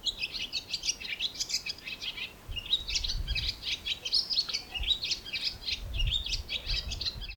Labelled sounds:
Barn Swallow (Hirundo rustica)
- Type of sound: song
- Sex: male
- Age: adult
- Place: Poreč, Općina Poreč, Istarska županija, Croatia
- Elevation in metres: 30
- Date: 2022-08-15 09:35
- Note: Recording: 80 Hz LCF Processing: Normalization and noise reduction (Audacity 3.2.1 on Win10)